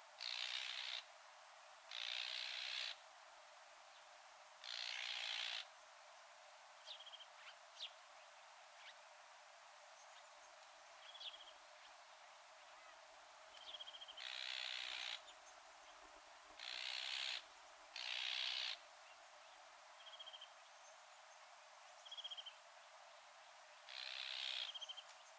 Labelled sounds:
Iberian Magpie (Cyanopica cooki)
- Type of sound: call